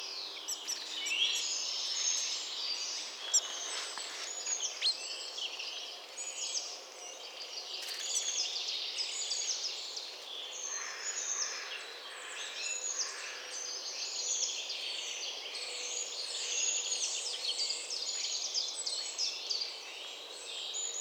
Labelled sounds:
Common Chaffinch (Fringilla coelebs)
- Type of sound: alarm call, flight call, nuptial call
- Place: Ville-d'Avray, Hauts-de-Seine, Île-de-France, France
- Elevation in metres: 130
- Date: 2020-04-02 07:00